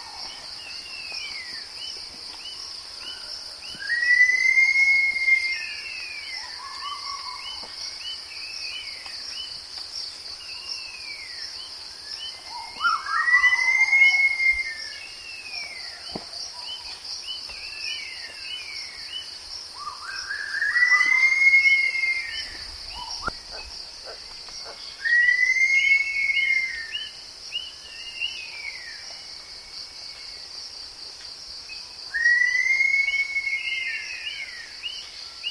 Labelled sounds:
Green-backed Kingfisher (Actenoides monachus)
- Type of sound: song